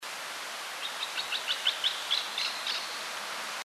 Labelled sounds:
Austral Pygmy Owl (Glaucidium nana)
- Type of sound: call
- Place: Parque Nacional Vicente Pérez Rosales, Puerto Varas, Llanquihue, Los Lagos, Chile
- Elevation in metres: 100
- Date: 2020-02-26 21:10
- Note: DCB 801-4